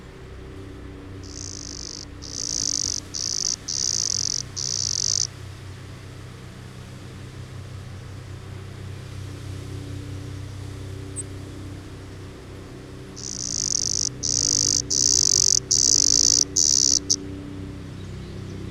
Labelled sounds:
Clay-colored Sparrow (Spizella pallida)
- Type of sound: song
- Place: Mont Royal Cemetery, Montréal, Québec, Canada
- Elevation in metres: 160
- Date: 2023-06-27 12:30